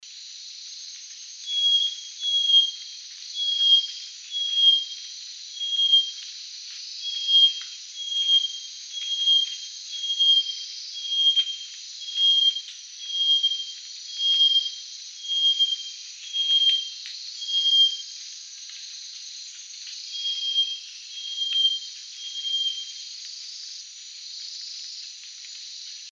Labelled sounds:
Yellow-breasted Tailorbird (Orthotomus samarensis)
- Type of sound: call
- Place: Trail to plateau, Samar National Park HQ, Eastern Visayas, Philippines
- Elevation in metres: 260
- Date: 2020-02-23 09:27